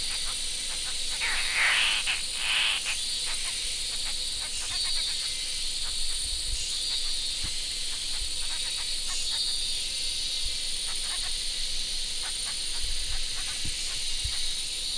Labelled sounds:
Fluffy-backed Tit-Babbler (Macronus ptilosus)
- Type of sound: song